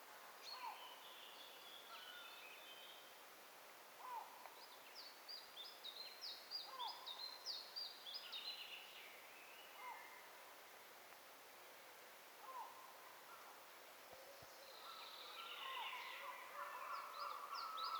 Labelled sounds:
Common Chiffchaff (Phylloscopus collybita)
- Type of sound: song